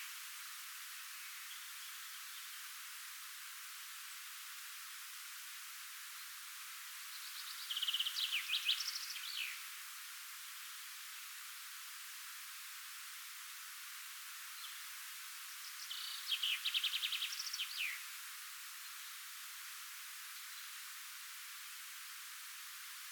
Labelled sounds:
Common Chaffinch (Fringilla coelebs)
- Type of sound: song